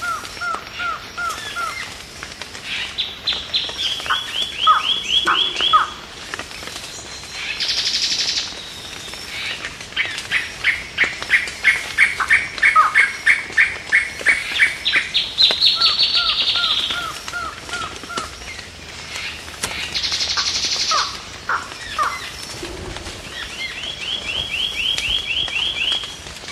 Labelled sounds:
Manu Antbird (Cercomacra manu)
- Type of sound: song